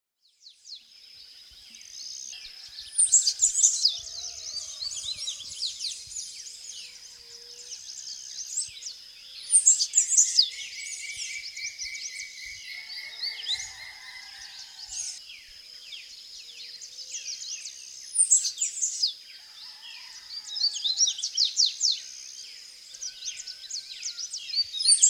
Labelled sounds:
Black-faced Grassquit (Melanospiza bicolor)
- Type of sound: song
- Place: Mana Dulce, Cundinamarca, Colombia
- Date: 2010-01-05 06:00